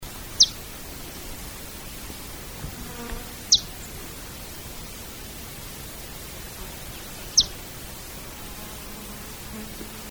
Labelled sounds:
Rufous-collared Sparrow (Zonotrichia capensis)
- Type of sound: call
- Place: Catamarca: between Las Juntas and La Silleta, Argentina
- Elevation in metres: 2000
- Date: 2022-11-27 07:07